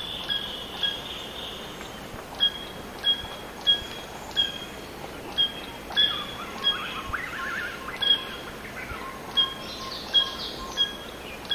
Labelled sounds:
Chestnut Wattle-eye (Platysteira castanea)